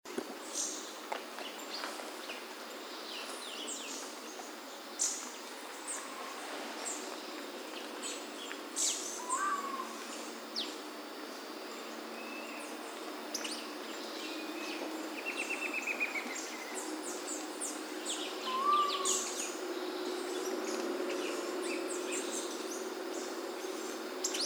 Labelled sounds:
Yellow-green Grosbeak (Caryothraustes canadensis)
- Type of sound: call
- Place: Brownsberg, Suriname
- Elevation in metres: 450
- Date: 2011-03-17 11:30
- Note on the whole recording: Vocalizations from a flock (5?); the 'bzzt' and 'bzz-tway?' calls and perhaps 'tee tew-tew-tew'. Part of a mixed canopy flock